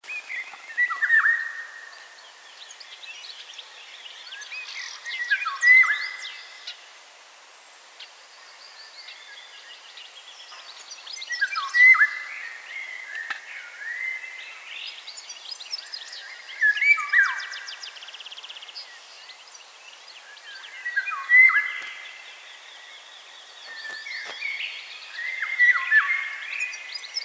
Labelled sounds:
Eurasian Golden Oriole (Oriolus oriolus)
- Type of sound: song
- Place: Berlin, Spandau Forest, Germany
- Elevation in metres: 30
- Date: 2020-05-04 17:23